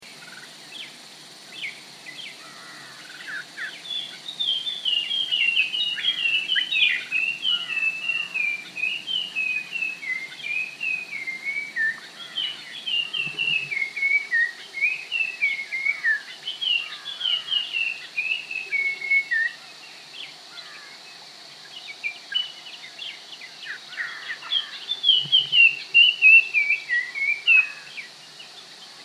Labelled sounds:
Puff-throated Babbler (Pellorneum ruficeps)
- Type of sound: song
- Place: Pale-Velsao, Goa, India
- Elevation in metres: 10
- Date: 2020-05-05 08:30